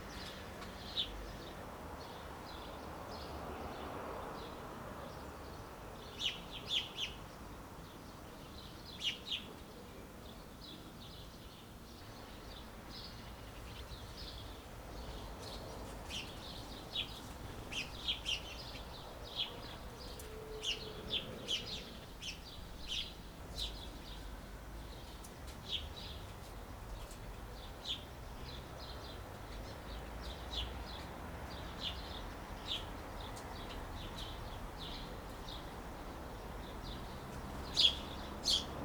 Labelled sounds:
House Sparrow (Passer domesticus)